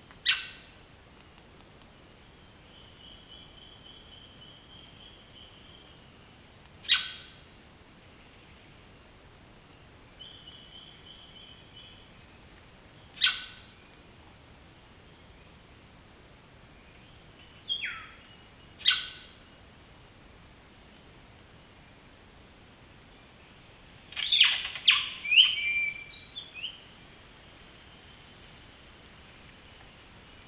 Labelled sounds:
Tooth-billed Bowerbird (Scenopoeetes dentirostris)
- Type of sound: song